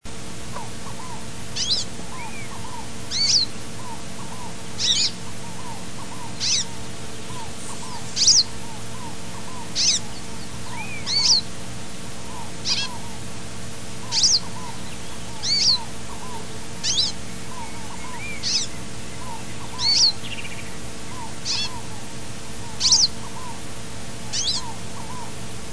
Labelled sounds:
Yellow-faced Siskin (Spinus yarrellii)
- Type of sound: call
- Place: RPPN - Fazenda Olho d'Água do Urucu, Parambu, State of Ceará, Brazil
- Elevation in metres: 500
- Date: 2006-03-18 11:10